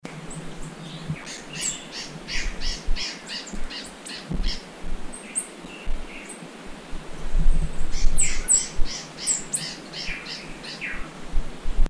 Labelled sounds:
Grey-hooded Flycatcher (Mionectes rufiventris)
- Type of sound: song
- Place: APA Capivari Monos, São Paulo, SP, Brazil
- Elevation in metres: 700
- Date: 2010-09-20 07:00